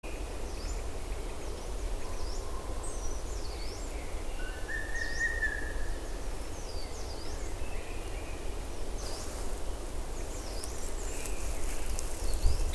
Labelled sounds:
Grey-headed Woodpecker (Picus canus)
- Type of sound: song
- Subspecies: jessoensis
- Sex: male
- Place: Mikhaylovskiy rayon, Primorskiy kray, Russian Federation
- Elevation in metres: 260
- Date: 2015-04-27 08:00